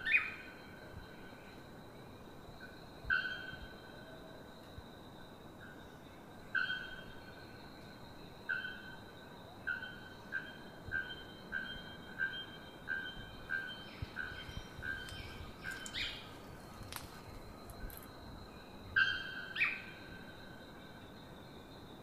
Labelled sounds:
Bare-throated Bellbird (Procnias nudicollis)
- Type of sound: song